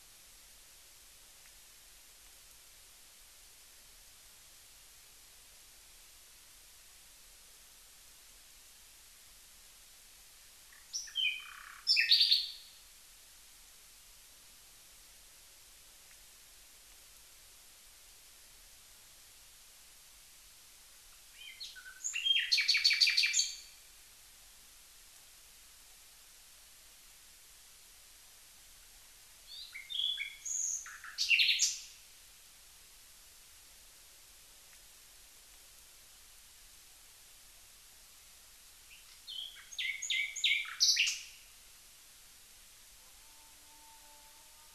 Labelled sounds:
Common Nightingale (Luscinia megarhynchos)
- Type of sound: song